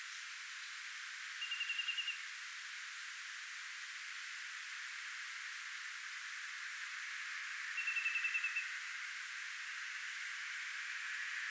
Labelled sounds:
Eurasian Whimbrel (Numenius phaeopus)
- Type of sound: flight call
- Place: Amersfoort, Amersfoort, Utrecht, Netherlands
- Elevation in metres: 10
- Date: 2018-09-13 23:50